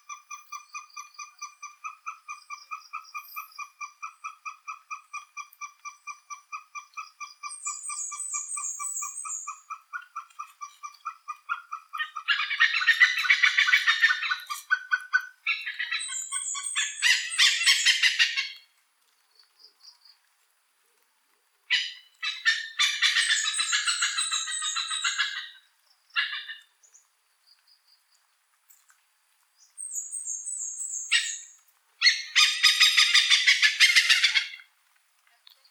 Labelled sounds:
Oriental Pied Hornbill (Anthracoceros albirostris)
- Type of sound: call